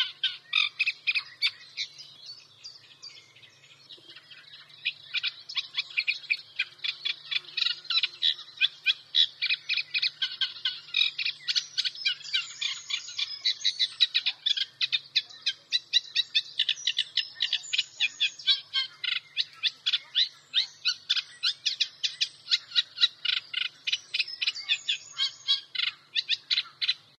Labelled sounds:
Eurasian Reed Warbler (Acrocephalus scirpaceus)
- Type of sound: song